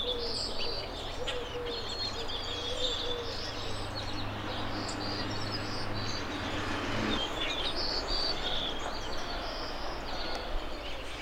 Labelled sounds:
White-crowned Sparrow (Zonotrichia leucophrys)